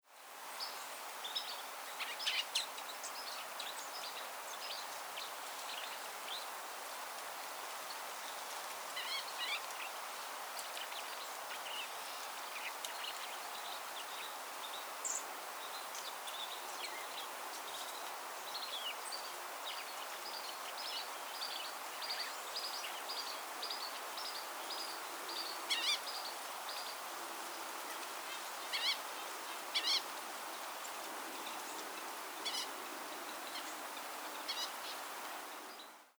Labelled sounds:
Green-tailed Towhee (Pipilo chlorurus)
- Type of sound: call, subsong
- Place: Seaview Trailhead (near Orinda), Contra Costa County, California, United States
- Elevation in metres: 550
- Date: 2021-09-15 09:00